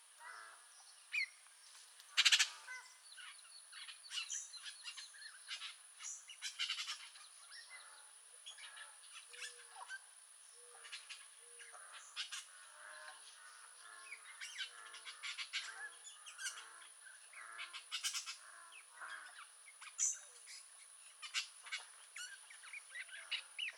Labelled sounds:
Bullock's Oriole (Icterus bullockii)
- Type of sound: subsong